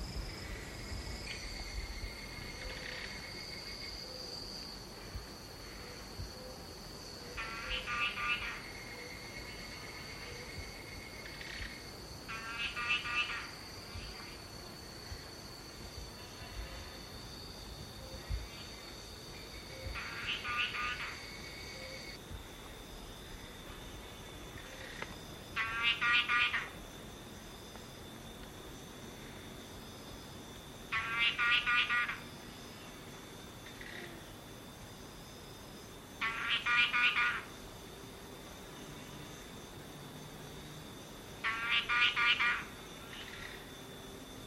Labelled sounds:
Saffron-crested Tyrant-Manakin (Neopelma chrysocephalum)
- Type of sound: call